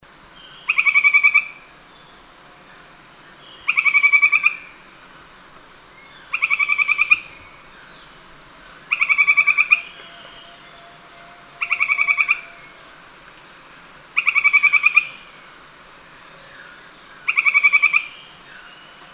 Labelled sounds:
White-crowned Tapaculo (Scytalopus atratus)
- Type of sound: song
- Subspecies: atratus
- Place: Wildsumaco, 5km NW Guagua Sumaco, Napo, Ecuador
- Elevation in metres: 1450
- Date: 2011-01-26 6:45